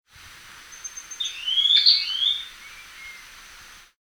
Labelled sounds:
Fuscous Flycatcher (Cnemotriccus fuscatus)
- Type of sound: call
- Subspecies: duidae
- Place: Allpahuayo - Mishana Reserve, Loreto, Peru
- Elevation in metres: 120
- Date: 2010-07-21 08:30